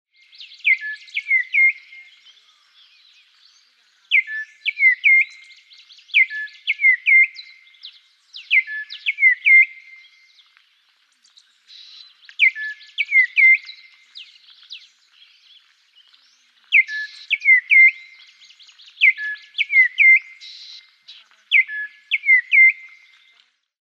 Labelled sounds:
African Emerald Cuckoo (Chrysococcyx cupreus)
- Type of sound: song
- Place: Harenna Forest, Ethiopia
- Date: 2015-12-10 11:00